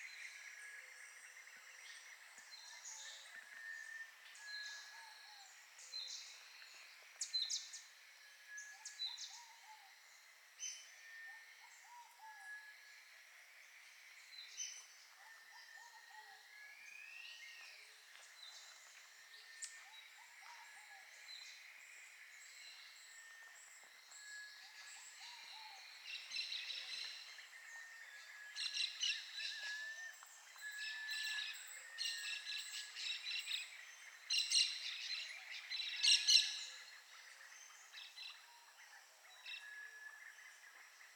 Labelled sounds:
Western Striolated Puffbird (Nystalus obamai)
- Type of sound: call